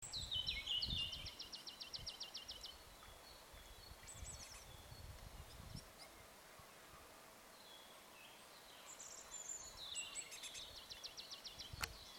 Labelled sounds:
Marsh Tit (Poecile palustris)
- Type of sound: song
- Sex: male
- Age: adult
- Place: Olsztyn, Olsztyn County, Warmian-Masurian Voivodeship, Poland
- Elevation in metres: 128
- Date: 2024-03-30 12:00
- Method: in the hand
- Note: The bird was in the mixed forest near a lake, there's also an open area nearby